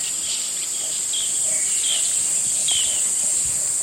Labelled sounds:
Asian Green Bee-eater (Merops orientalis)
- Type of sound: call
- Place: Pench NP, Madhya Pradesh, India
- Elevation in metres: 460
- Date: 2011-05-25 07:30